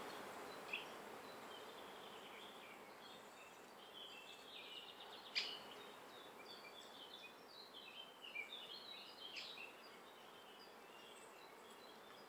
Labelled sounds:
Great Spotted Woodpecker (Dendrocopos major)
- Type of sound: alarm call